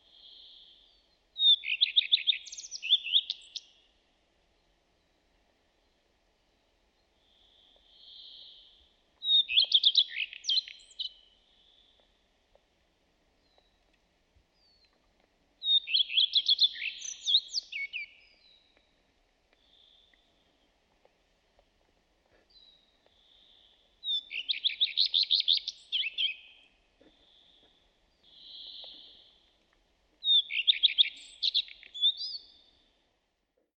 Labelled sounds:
Common Redstart (Phoenicurus phoenicurus)
- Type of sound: song